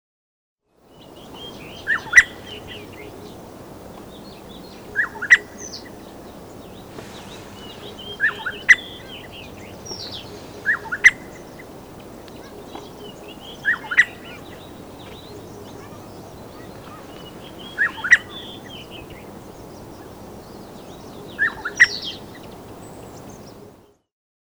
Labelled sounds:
Rusty-cheeked Scimitar Babbler (Erythrogenys erythrogenys)
- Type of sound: song
- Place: Nagitar camp, Sankhuwasabha (near Tamku), Koshi, Eastern Development Region, Nepal
- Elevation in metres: 1500
- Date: 1990-04-11 09:30